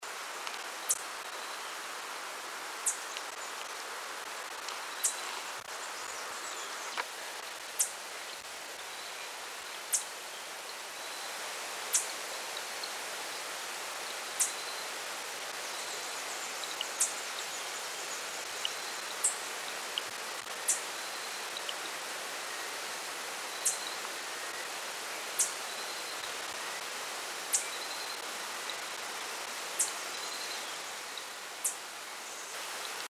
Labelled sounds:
Buff-tailed Coronet (Boissonneaua flavescens)
- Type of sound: call
- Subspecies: flavescens
- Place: Finca La Selva (Quebrada San Jose), sobre Toche, Cajamarca, Tolima, Colombia
- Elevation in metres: 2600
- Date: 1998-07-18 10:48